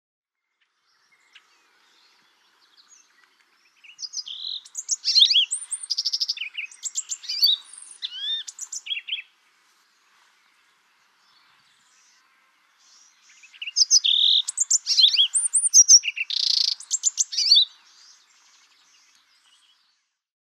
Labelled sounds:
Streaky Seedeater (Crithagra striolata)
- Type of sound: song
- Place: Harenna Forest, Ethiopia
- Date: 2015-12-10 9:00